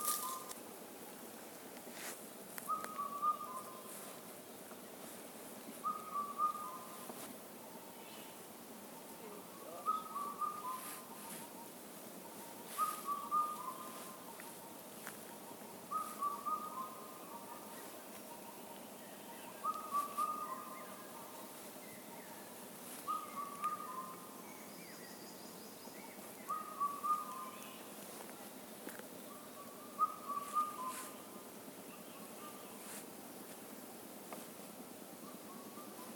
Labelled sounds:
Indian Cuckoo (Cuculus micropterus)
- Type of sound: song